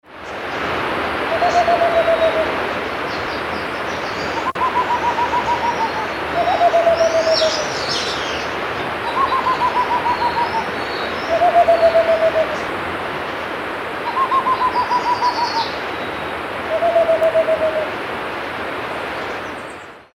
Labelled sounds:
White-throated Screech Owl (Megascops albogularis)
- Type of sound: duet
- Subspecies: albogularis
- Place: Napo: 4.5 km below Oyacachi, Ecuador
- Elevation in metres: 3350
- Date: 1996-01-11 6:50